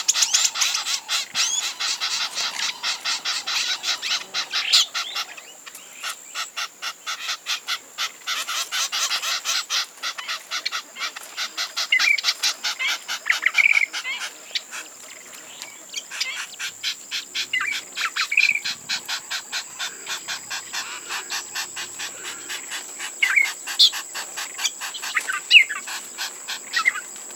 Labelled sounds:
Lesser Swamp Warbler (Acrocephalus gracilirostris)
- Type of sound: call, song
- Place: Lake Manyara National Park, road loop to lake, Babati, Arusha, Tanzania
- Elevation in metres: 950
- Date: 2017-10-31 08:46